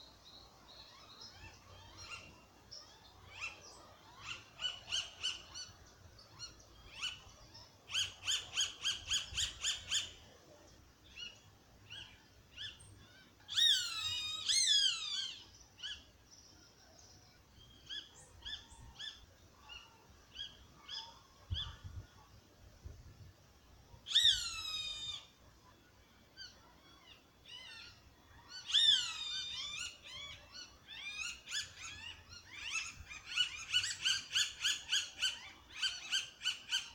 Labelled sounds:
Roadside Hawk (Rupornis magnirostris)
- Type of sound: song
- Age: adult
- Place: El Valle de Antón, Coclé Province, Panama
- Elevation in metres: 600
- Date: 2021-01-10 09:00
- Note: Three Roadside Hawks singing from the top of a tree. The two I could see clearly were adults